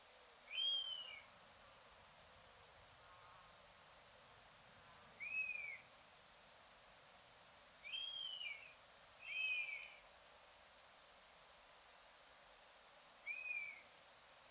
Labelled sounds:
European Honey Buzzard (Pernis apivorus)